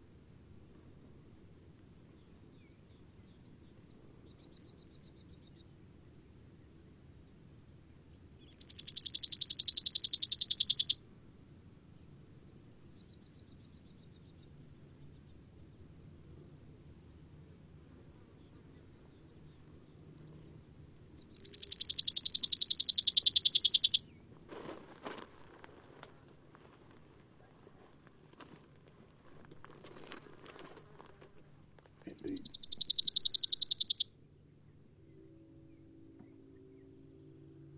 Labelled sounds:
Brewer's Sparrow (Spizella breweri)